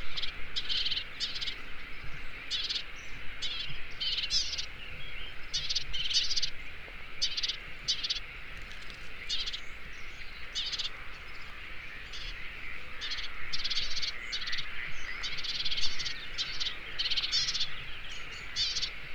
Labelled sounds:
Melodious Warbler (Hippolais polyglotta)
- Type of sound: call